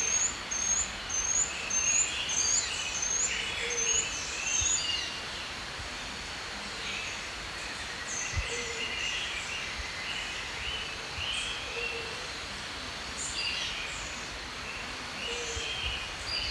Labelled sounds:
Moustached Puffbird (Malacoptila mystacalis)
- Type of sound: song